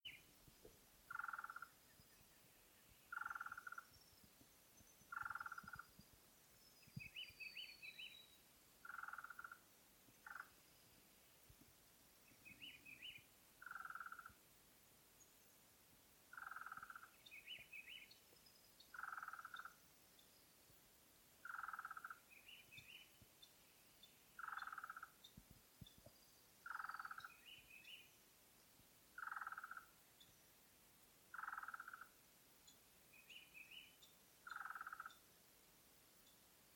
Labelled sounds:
Surucua Trogon (Trogon surrucura)
- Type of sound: call
- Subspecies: surrucura
- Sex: male
- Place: São Francisco de Paula, Rio Grande do Sul, Brazil
- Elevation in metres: 850
- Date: 2018-08-02 17:00
- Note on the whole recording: Ao todo três indivíduos. Dois vocalizavam mais ativamente